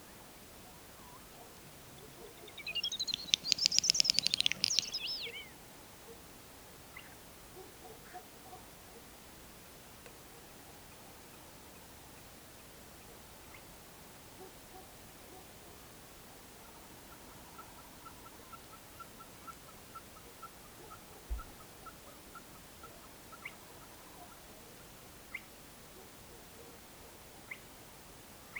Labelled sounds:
Great Snipe (Gallinago media)
- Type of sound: song